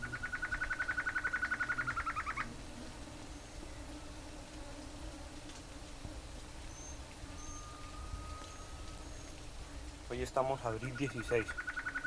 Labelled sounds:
Amazonian Antshrike (Thamnophilus amazonicus)